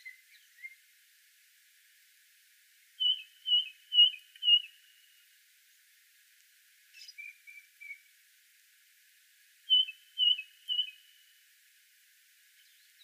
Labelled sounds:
Ring Ouzel (Turdus torquatus)
- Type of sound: song